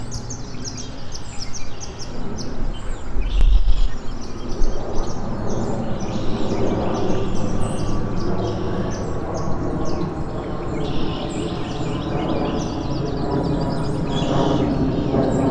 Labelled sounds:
Red-winged Blackbird (Agelaius phoeniceus)
- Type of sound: call, song
- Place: Red River National Wildlife Refuge- Headquarters Unit, Bossier Parish, Louisiana, United States
- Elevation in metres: 50
- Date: 2015-04-15 07:28